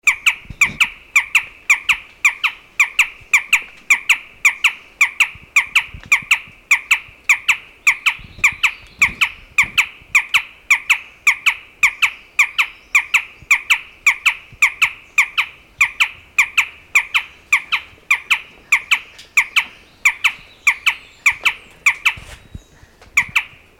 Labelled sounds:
Rufous-vented Tapaculo (Scytalopus femoralis)
- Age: adult
- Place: Cabañas San Isidro, Cosanga, Napo, Ecuador
- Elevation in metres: 2100
- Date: 2013-02-06 07:30